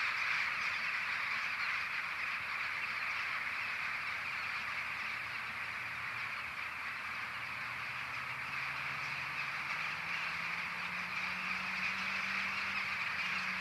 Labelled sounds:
Western Jackdaw (Coloeus monedula)
- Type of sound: flight call